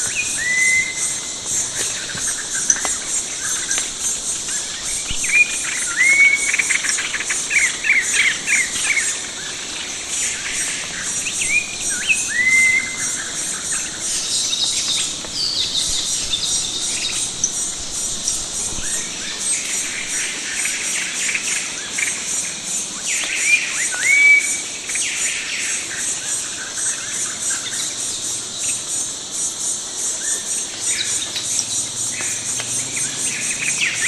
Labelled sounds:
Tanzanian Illadopsis (Illadopsis distans)